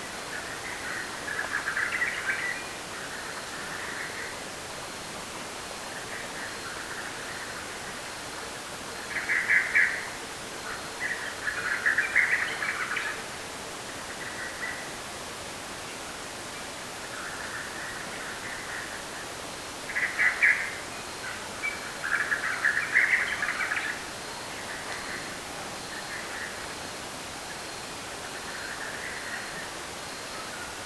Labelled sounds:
Little Greenbul (Eurillas virens)
- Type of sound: song